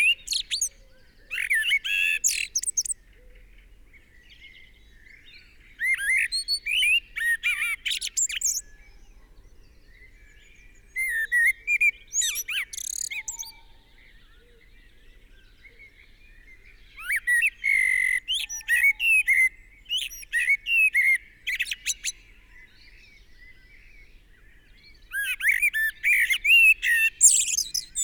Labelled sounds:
Common Blackbird (Turdus merula)
- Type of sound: song